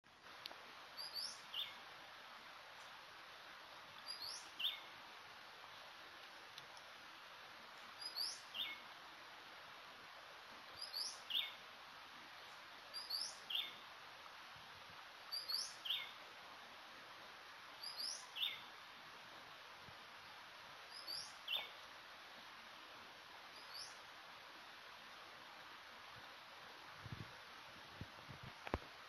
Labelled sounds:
Grey-breasted Wood Wren (Henicorhina leucophrys)
- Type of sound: song
- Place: Salento, Quindio, Colombia
- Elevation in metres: 1800
- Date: 2018-12-23 08:30